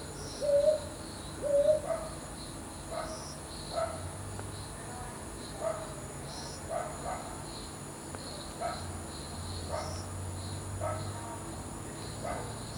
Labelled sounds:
Brown Hawk-Owl (Ninox scutulata)
- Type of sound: call